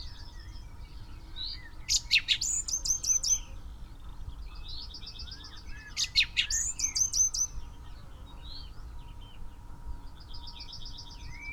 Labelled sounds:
Song Thrush (Turdus philomelos)
- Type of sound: song